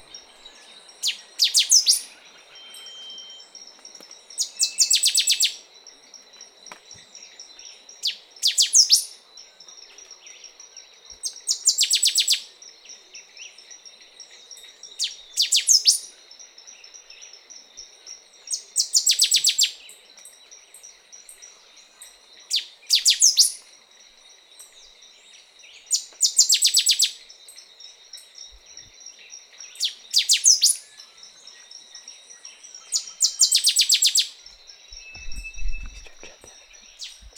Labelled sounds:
Eastern Chat-Tanager (Calyptophilus frugivorus)
- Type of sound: song
- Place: Cachote, Barahona, Dominican Republic
- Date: 2012-03-20